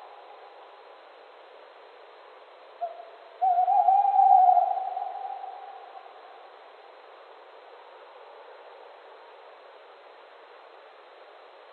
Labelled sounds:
Tawny Owl (Strix aluco)
- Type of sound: song